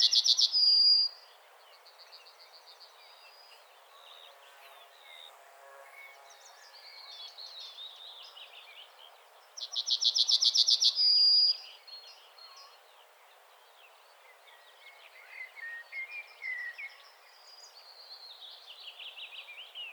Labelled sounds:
Yellowhammer (Emberiza citrinella)
- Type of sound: song